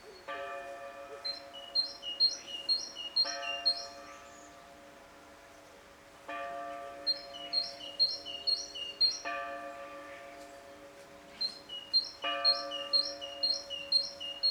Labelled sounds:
Great Tit (Parus major)
- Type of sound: song